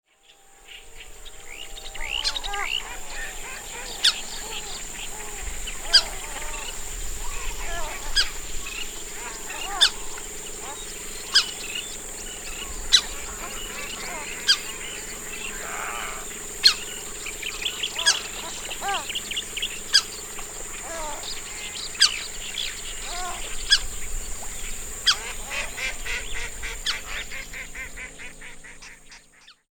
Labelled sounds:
White-browed Crake (Poliolimnas cinereus)
- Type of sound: call
- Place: Candaba Marshes, Luzon, Philippines
- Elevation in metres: 50